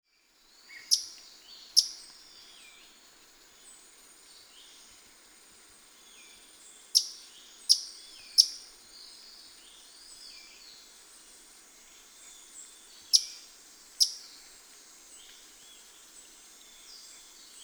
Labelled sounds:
Zimmer's Flatbill (Tolmomyias assimilis)
- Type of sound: call
- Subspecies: paraensis
- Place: Cristalino Jungle Lodge, MT, Brazil
- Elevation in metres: 200
- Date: 2011-08-11 8:40
- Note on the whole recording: In primary forest not far from river edge. High in canopy